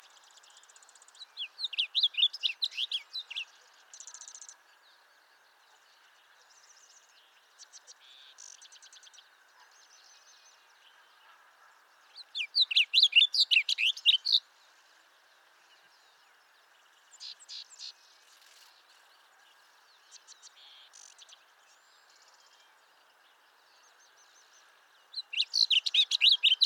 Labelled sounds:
Blue Grosbeak (Passerina caerulea)
- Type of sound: song
- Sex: male
- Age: adult
- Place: Parque Estatal Sierra Morelos, Toluca de Lerdo, Toluca, Estado de México, Mexico
- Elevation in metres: 2700
- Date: 2021-08-19 08:30